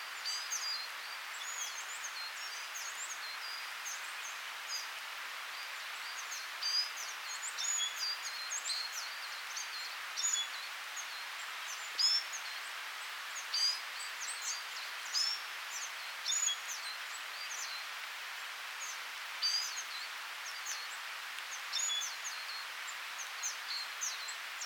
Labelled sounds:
Citril Finch (Carduelis citrinella)
- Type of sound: call